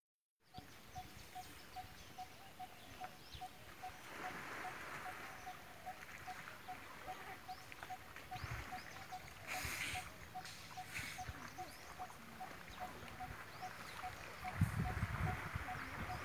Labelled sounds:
Coppersmith Barbet (Psilopogon haemacephalus)
- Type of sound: song
- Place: ตำบล ป่าอ้อดอนไชย, Mueang Chiang Rai, Chiang Rai, Thailand
- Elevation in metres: 400
- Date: 2018-10-08 11:00
- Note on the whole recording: The recording was edited. I shorten then interval between vocalizations